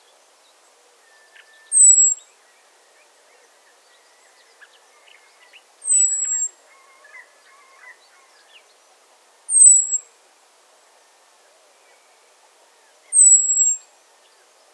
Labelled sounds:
Common Blackbird (Turdus merula)
- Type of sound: alarm call, call
- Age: adult
- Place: Straumsbukta SNI, Norway
- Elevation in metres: 10
- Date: 2021-04-25 07:00
- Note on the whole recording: Mixpre3 II Telinga